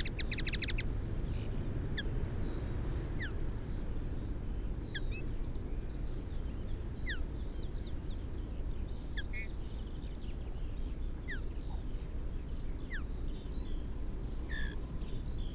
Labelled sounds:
Common Linnet (Linaria cannabina)